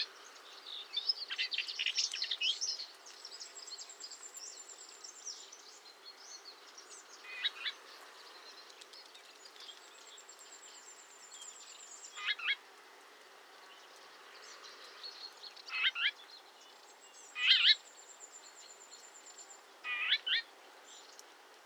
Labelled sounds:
Common Whitethroat (Curruca communis)
- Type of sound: call